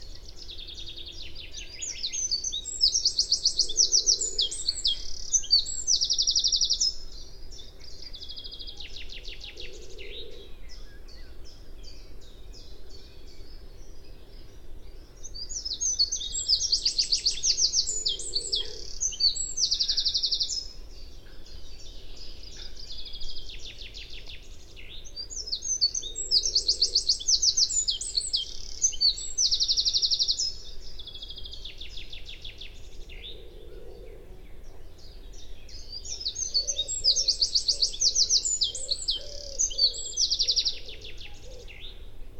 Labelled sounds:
Eurasian Wren (Troglodytes troglodytes)
- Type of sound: song
- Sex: male
- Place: Bernissart, Hainaut, Wallonie, Belgium
- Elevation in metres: 20
- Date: 2020-05-21 09:15